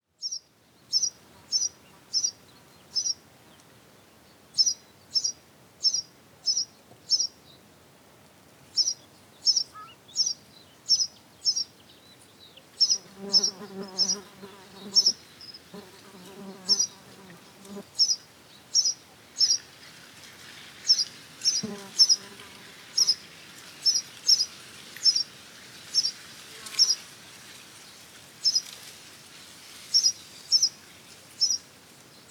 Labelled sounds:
House Sparrow (Passer domesticus)
- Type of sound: call
- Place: Ribeira do Almagem Zona Norte, Tavira, Faro, Portugal
- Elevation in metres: 10
- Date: 2021-03-23 11:49